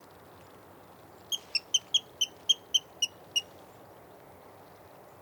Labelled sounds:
Water Rail (Rallus aquaticus)
- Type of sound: call
- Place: Druridge Pools, Northumberland, England, United Kingdom
- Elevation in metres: 10
- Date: 2018-08-21 07:00
- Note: short call from bird landing on top of reed